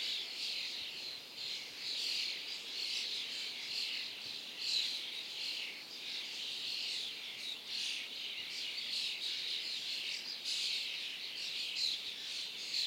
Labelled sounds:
Common Starling (Sturnus vulgaris)
- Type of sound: call